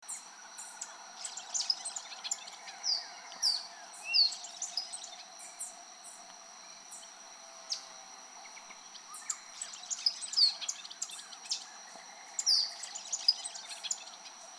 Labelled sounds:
Golden-rumped Euphonia (Chlorophonia cyanocephala)
- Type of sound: song
- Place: Porto Seguro, Bahia, Brazil
- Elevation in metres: 80
- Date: 2017-05-13 07:00
- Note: FCF2108 - Fonoteca Casa da Floresta